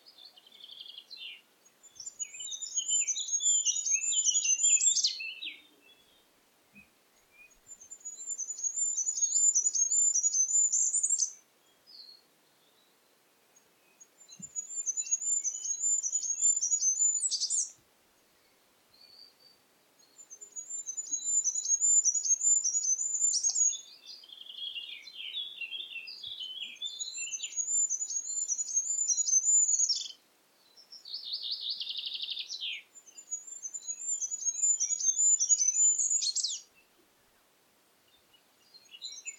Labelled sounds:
Goldcrest (Regulus regulus)
- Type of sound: song